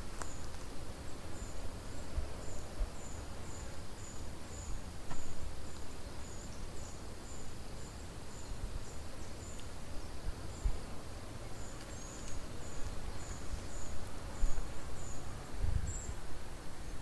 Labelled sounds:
Short-toed Treecreeper (Certhia brachydactyla)
- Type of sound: call